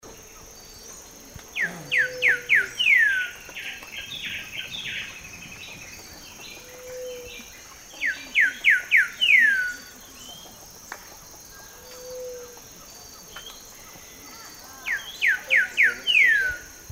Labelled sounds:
Blue-grey Saltator (Saltator coerulescens)
- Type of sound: song
- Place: Musacarucha, Loreto, Peru
- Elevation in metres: 150
- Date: 2013-06-05 06:30